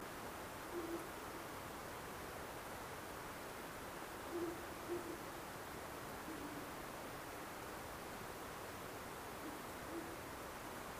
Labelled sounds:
Ural Owl (Strix uralensis)
- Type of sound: call
- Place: Ždiar - Kojšov, Slovakia
- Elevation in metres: 900
- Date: 2011-05-21
- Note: 2 males